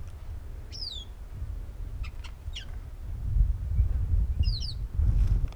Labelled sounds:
Mocking Cliff Chat (Thamnolaea cinnamomeiventris)
- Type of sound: call
- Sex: male
- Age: adult
- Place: Holhoek lodge area, Paul Roux, Free State, South Africa
- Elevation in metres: 1700
- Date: 2023-04-18 16:00